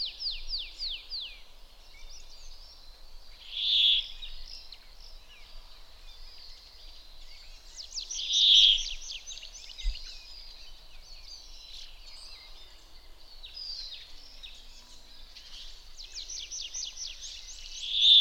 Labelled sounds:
Brambling (Fringilla montifringilla)
- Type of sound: song